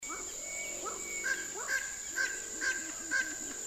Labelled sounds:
Bismarck Crow (Corvus insularis)
- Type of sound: flight call
- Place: Kilu Ridge, Kimbe Bay, New Britain, Papua New Guinea
- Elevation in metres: 200
- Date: 2009-07-18 17:00
- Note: This taxon probably a good species: Island Crow